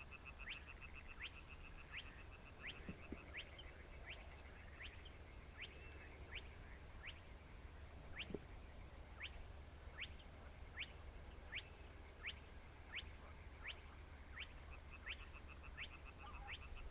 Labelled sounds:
Spotted Crake (Porzana porzana)
- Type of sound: song